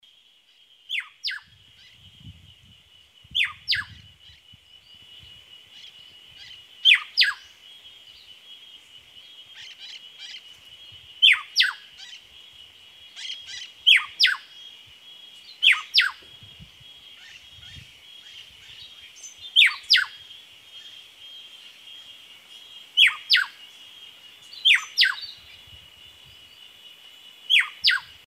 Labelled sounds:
Rosy Thrush-tanager (Rhodinocichla rosea)
- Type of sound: song
- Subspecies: beebei
- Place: Minca, Santa Marta Mountains, Magdalena, Colombia
- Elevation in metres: 750
- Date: 2014-04-22 11:30